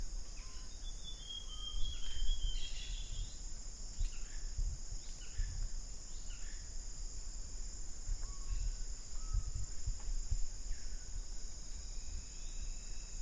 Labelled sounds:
Rothschild's Grosbeak (Cyanocompsa rothschildii)
- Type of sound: song
- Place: Centro de Investigación y Conservación de Río Los Amigos (CICRA), Peru
- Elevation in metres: 260
- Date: 2019-07-05 07:31
- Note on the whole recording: Amplified about 10db. Bird was near ground or low canopy